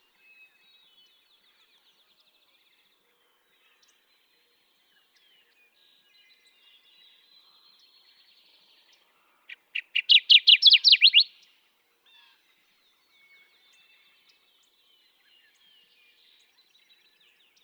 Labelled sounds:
Kirtland's Warbler (Setophaga kirtlandii)
- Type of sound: song